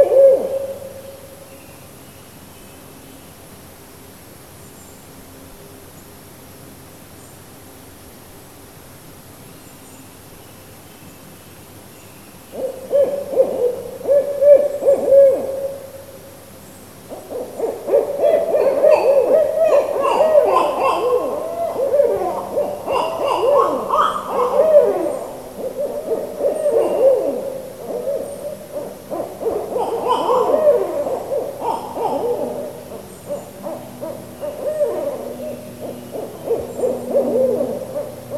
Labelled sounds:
Barred Owl (Strix varia)
- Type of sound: call